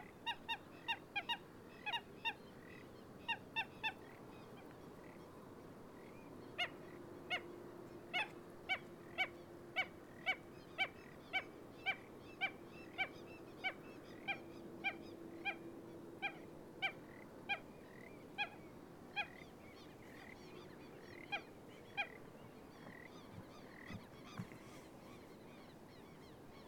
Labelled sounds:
White-backed Stilt (Himantopus melanurus)